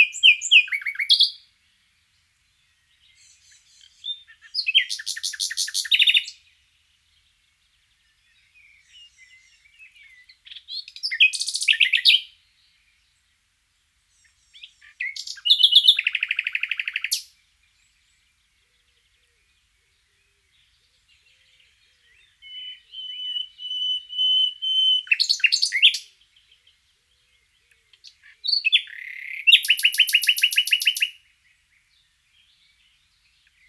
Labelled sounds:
Common Nightingale (Luscinia megarhynchos)
- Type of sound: song